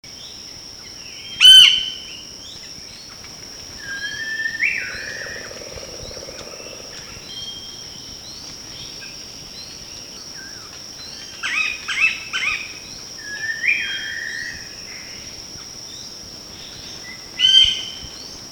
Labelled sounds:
Banded Woodpecker (Chrysophlegma miniaceum)
- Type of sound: call, drumming
- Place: Pasoh Forest Reserve, Negeri Sembilan, Malaysia
- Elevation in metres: 90
- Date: 1984-08-05 10:30
- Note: 3 in middle storey in low stature secondary forest, partially inundated. Including drumming